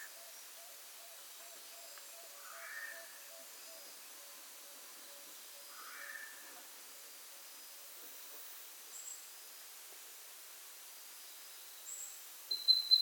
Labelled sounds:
Tawny-bellied Screech Owl (Megascops watsonii)
- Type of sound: song